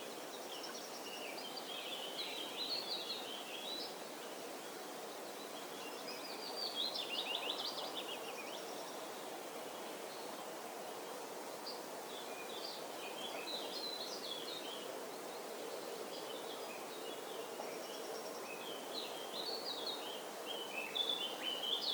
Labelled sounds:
Eurasian Blackcap (Sylvia atricapilla)